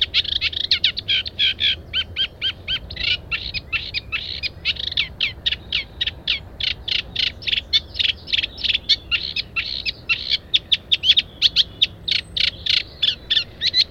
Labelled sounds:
Eurasian Reed Warbler (Acrocephalus scirpaceus)
- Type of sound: song